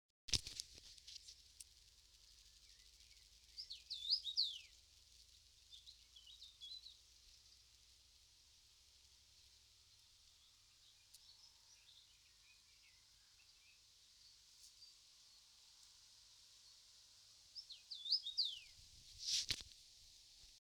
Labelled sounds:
Common Rosefinch (Carpodacus erythrinus)
- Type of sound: call
- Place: Nordvorpommern (near Born am Darß), Mecklenburg-Vorpommern, Germany
- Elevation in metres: 0
- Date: 2018-05-22 12:00